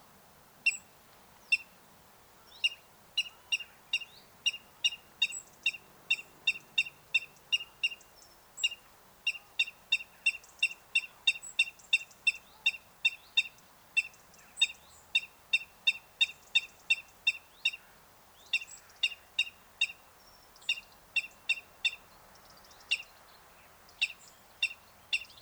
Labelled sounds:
Water Rail (Rallus aquaticus)
- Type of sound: call